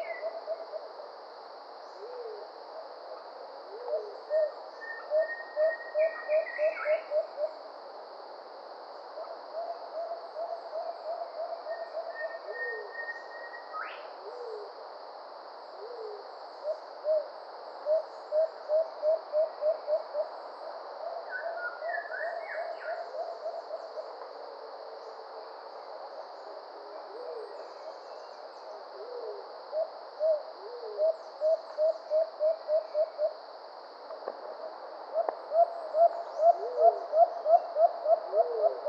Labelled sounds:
White-eared Brown Dove (Phapitreron leucotis)
- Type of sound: song